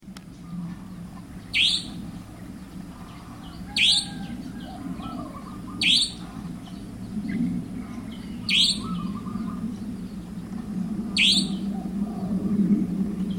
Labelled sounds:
Savanna Nightjar (Caprimulgus affinis)
- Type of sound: call
- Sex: female
- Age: adult
- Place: Sekinchan, Selangor, Malaysia
- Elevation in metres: 10
- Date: 2022-06-04 12:00
- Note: 第一次录到白天叫